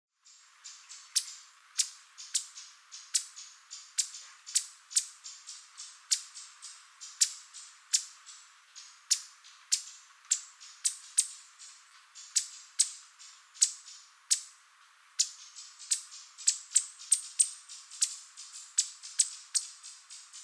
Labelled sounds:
Ovenbird (Seiurus aurocapilla)
- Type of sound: call
- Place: Oak Hammock Trail, Merritt Island NWR, Brevard County, Florida, United States
- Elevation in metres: 0
- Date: 2013-09-25 08:42